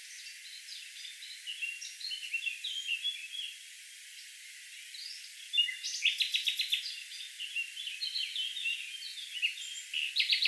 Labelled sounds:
Common Nightingale (Luscinia megarhynchos)
- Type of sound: song